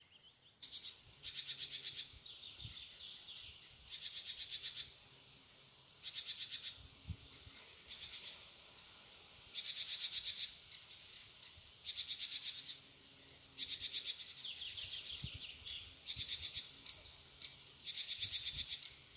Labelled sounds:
Great Tit (Parus major)
- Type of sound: alarm call
- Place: Lindholmen, Sweden
- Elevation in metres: 30
- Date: 2023-06-07 10:00